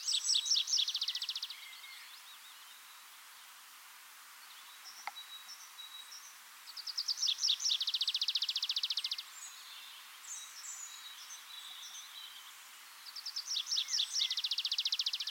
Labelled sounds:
Tree Pipit (Anthus trivialis)
- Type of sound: song